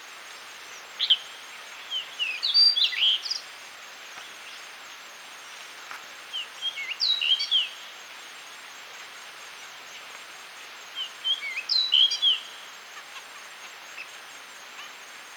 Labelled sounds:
Pied Bush Chat (Saxicola caprata)